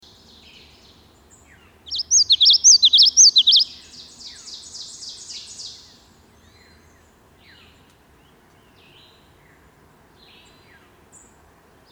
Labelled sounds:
Common Yellowthroat (Geothlypis trichas)
- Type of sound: song
- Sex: male
- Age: adult
- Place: Hollis, Hillsborough County, New Hampshire, United States
- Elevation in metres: 80
- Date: 2019-05-26 09:30